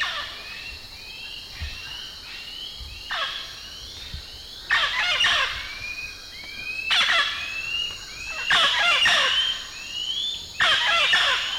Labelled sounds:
Common Scale-backed Antbird (Willisornis poecilinotus)